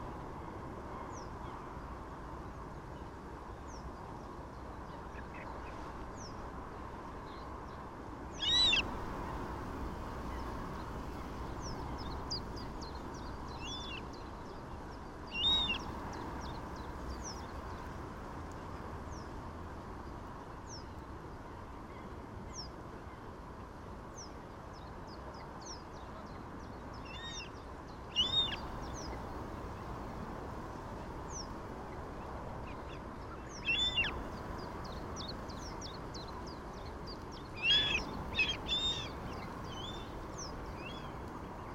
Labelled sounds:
Western Marsh Harrier (Circus aeruginosus)
- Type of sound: flight call